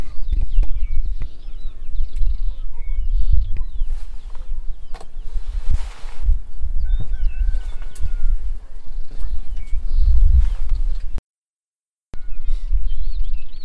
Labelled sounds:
Apolinar's Wren (Cistothorus apolinari)
- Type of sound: song
- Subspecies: apolinari
- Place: Vereda Hatolaguna, Lago de Tota (5.576, -72.898) - Aquitania, Boyacá, Colombia
- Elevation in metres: 3015
- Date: 2020-01-26 08:00